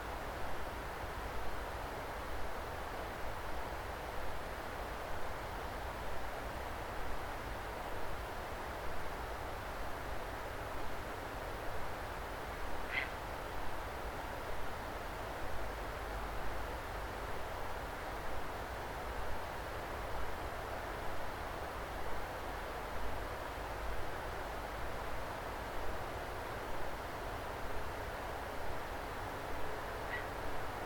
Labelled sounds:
Grey Heron (Ardea cinerea)